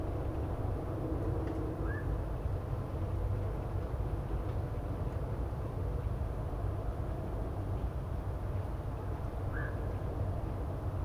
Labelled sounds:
Black-crowned Night Heron (Nycticorax nycticorax)
- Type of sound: nocturnal flight call
- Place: Bodegraven, Bodegraven-Reeuwijk, Zuid-Holland, Netherlands
- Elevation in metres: 0
- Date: 2020-09-30 01:03
- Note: perhaps black-crowned night heron (Nycticorax nycticorax)?